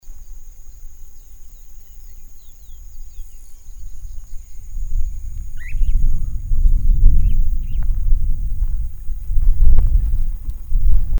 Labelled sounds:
Streamer-tailed Tyrant (Gubernetes yetapa)
- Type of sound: call
- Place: Estancia Virocay, Virasoro, Corrientes, Argentina
- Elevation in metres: 200
- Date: 2010-12-15 10:00